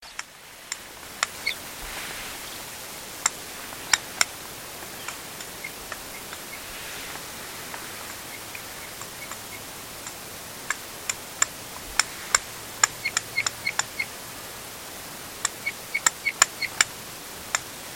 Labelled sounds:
Desert Cisticola (Cisticola aridulus)
- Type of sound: call
- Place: Graaff-Reinet, Western District, Eastern Cape, South Africa
- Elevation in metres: 650
- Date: 2017-12-07 08:30